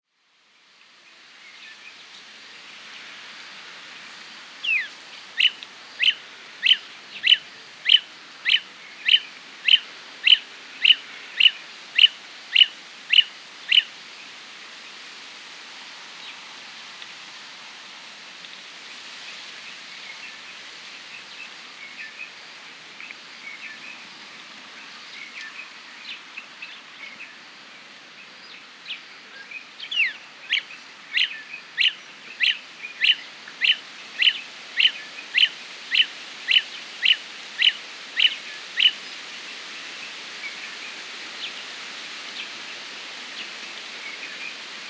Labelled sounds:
Lesser Honeyguide (Indicator minor)
- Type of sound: song
- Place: Moreleta Kloof Nature Reserve, Pretoria, Gauteng, South Africa
- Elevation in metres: 1500
- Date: 2016-12-29 11:00
- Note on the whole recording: A bird calling from his traditional songpost in a tall eucalypt near the restaurant in Moreleta Kloof Nature Reserve. A little windy. Bird only about 10m away, directly above me